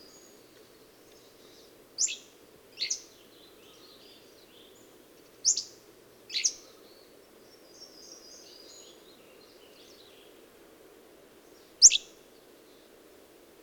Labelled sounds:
Hammond's Flycatcher (Empidonax hammondii)
- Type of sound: song